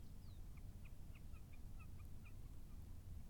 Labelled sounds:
Common Snipe (Gallinago gallinago)
- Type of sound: song
- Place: Acres Down, New Forest, Hampshire, England, United Kingdom
- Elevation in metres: 60
- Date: 2021-05-30 21:30